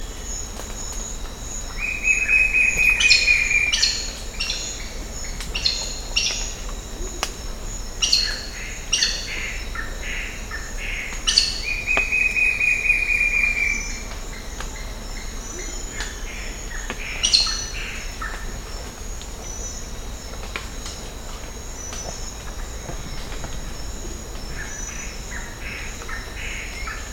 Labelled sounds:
Black-necked Aracari (Pteroglossus aracari)
- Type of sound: ? call
- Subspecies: aracari
- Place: Paragominas, PA, Brazil, Bacia
- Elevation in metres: 358
- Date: 2011-05-27 06:19